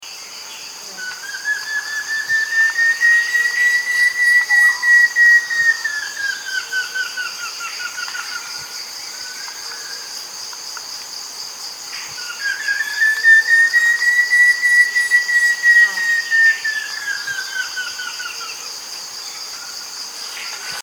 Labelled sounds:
Chocolate-backed Kingfisher (Halcyon badia)
- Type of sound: song
- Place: Kakum NP (Abrufo Forest), Ghana
- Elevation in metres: 170
- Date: 2016-04-08